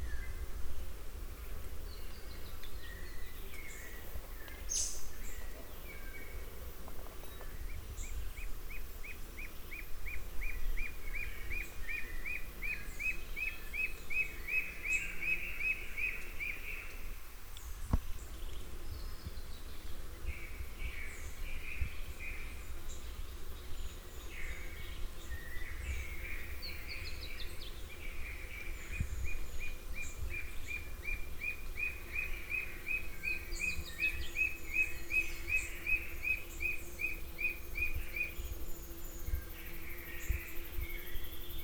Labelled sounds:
Rusty-breasted Nunlet (Nonnula rubecula)
- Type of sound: song